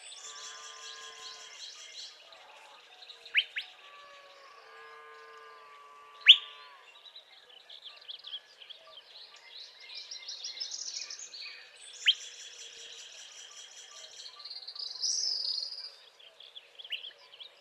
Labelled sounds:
Curve-billed Thrasher (Toxostoma curvirostre)
- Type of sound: call